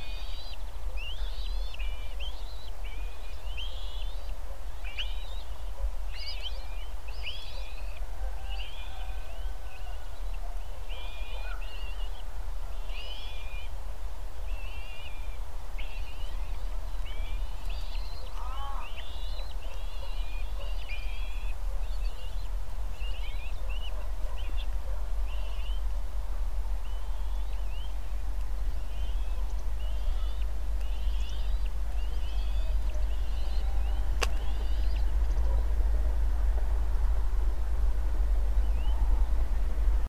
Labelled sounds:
Black-winged Kite (Elanus caeruleus)